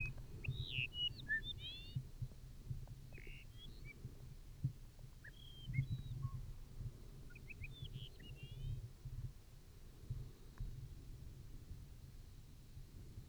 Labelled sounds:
Dupont's Lark (Chersophilus duponti)
- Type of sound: song
- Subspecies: duponti
- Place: Campo de Belchite (near Codo), Zaragoza, Aragon, Spain
- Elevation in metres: 260
- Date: 2023-04-09 21:30